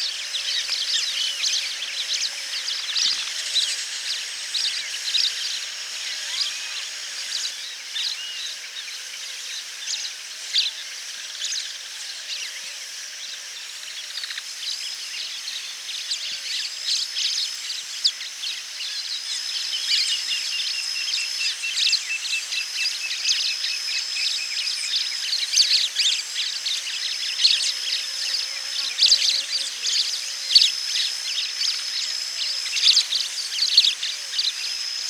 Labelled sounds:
Orange-fronted Yellow Finch (Sicalis columbiana)
- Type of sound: call